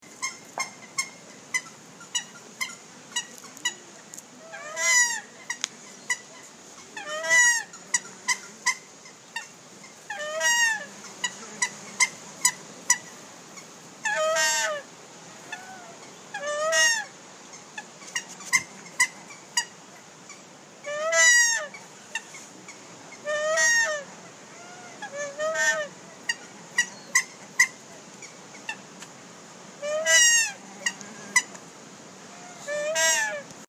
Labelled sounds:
Nene (Branta sandvicensis)
- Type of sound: call
- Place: Kilauea Lighthouse, Kauai County, Hawaii, United States
- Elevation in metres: 50
- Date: 2015-10-29 17:30
- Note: Honking type calls from a pair. Walking around in a parking lot about 3' from me